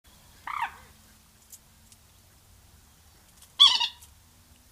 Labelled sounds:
Common Moorhen (Gallinula chloropus)
- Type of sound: call
- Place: brazo del este, sevilla, andalucía, Spain
- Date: 2016-01-08